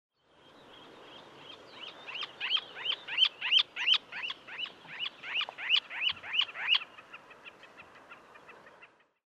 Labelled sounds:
Semipalmated Plover (Charadrius semipalmatus)
- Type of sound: song
- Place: Barrow, North Slope, Alaska, United States
- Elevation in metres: 0
- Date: 2016-06-12 06:00